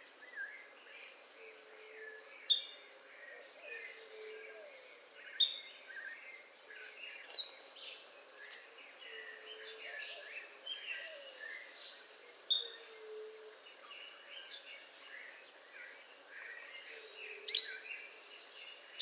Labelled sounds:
Streak-backed Oriole (Icterus pustulatus)